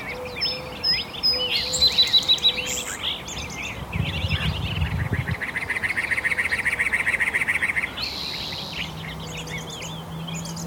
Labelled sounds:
Cactus Wren (Campylorhynchus brunneicapillus)
- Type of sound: song